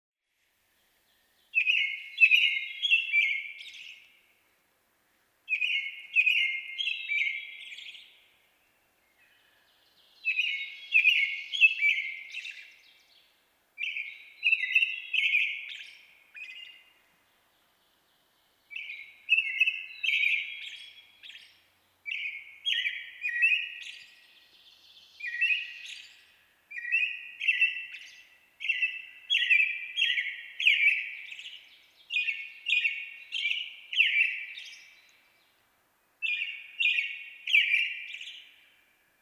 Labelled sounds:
American Robin (Turdus migratorius)
- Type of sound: song
- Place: Huron National Forest, near Mio, Michigan, United States
- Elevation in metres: 360
- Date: 2011-05-16 05:52
- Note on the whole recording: singing by the campground early in the morning